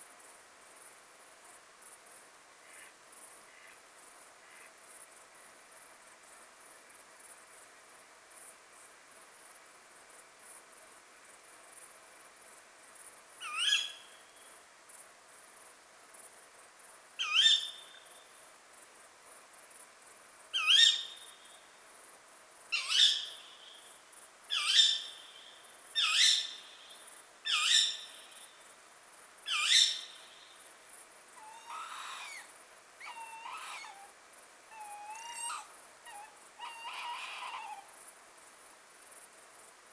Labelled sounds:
Tawny Owl (Strix aluco)
- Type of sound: call